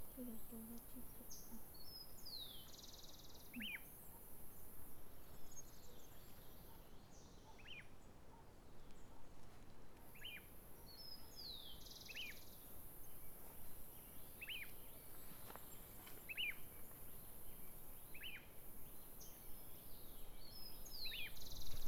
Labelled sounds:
Grey-breasted Wood Wren (Henicorhina leucophrys)
- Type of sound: call
- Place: Reserva San Rafael, Vereda La Aguadita, Fusafasugá, Cundinamarca, Colombia
- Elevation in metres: 2000
- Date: 2015-05-09 13:47
- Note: Distance: 7 m to mic. ID accurancy: 90%. Habitat: Secondary montane forest border. Code: 150509_2404. TASCAM DR 100 MKII with internal mic